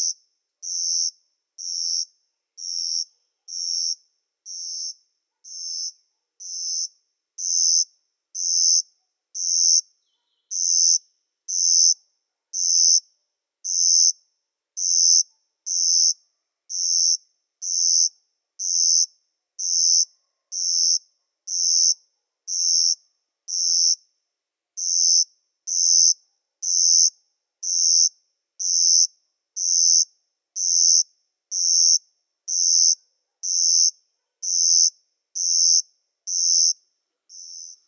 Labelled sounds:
Baikal Bush Warbler (Locustella davidi)
- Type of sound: song